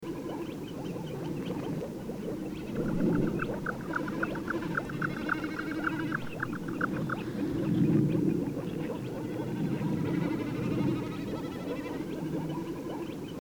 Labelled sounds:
Jack Snipe (Lymnocryptes minimus)
- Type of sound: display
- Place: Ryholm, Västergötland, Sweden
- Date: 2012-04-23 21:38